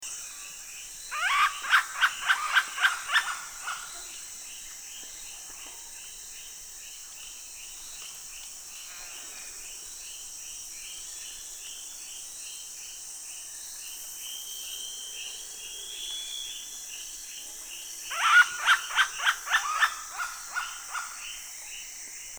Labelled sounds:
Chestnut Woodpecker (Celeus elegans)
- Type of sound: song?
- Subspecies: citreopygius
- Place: Napo Wildlife Center, Orellana, Ecuador
- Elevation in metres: 250
- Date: 2012-01-28 11:00
- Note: response to playback from a pair of birds; the on-target individual was the female of the pair